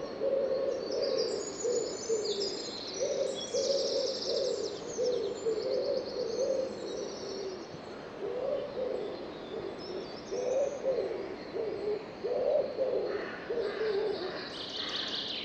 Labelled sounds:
Common Wood Pigeon (Columba palumbus)
- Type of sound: song